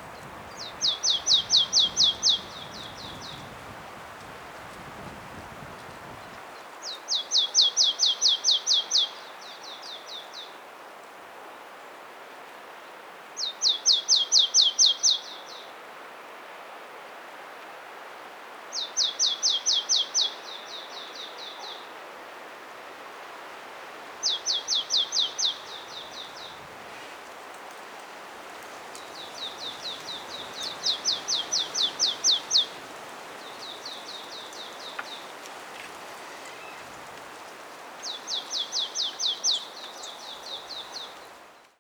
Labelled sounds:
Marsh Tit (Poecile palustris)